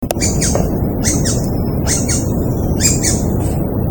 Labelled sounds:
Slaty-capped Flycatcher (Leptopogon superciliaris)
- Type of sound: song
- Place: Guáquira, San Felipe, Yaracuy, Venezuela
- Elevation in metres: 1100
- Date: 2018-09-01 10:00
- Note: Día soleado en bosque nublado